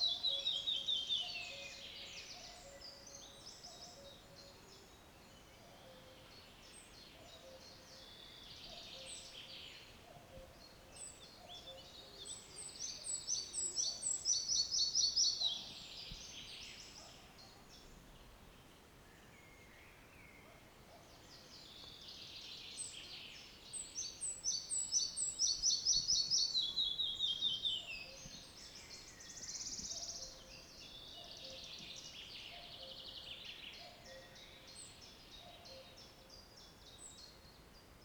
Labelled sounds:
Red-breasted Flycatcher (Ficedula parva)